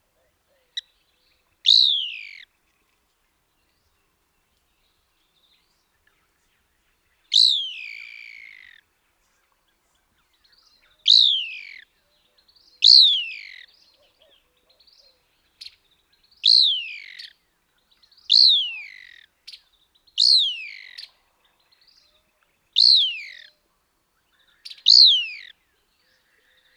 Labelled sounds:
Couch's Kingbird (Tyrannus couchii)
- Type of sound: call